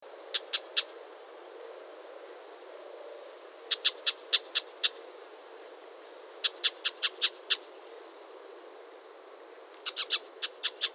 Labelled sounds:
Red-backed Shrike (Lanius collurio)
- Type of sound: call
- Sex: female
- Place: Forêt Domaniale des Trois Pignons (near Arbonne-la-Forêt), Seine-et-Marne, Île-de-France, France
- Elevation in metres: 70
- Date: 2013-07-25 08:00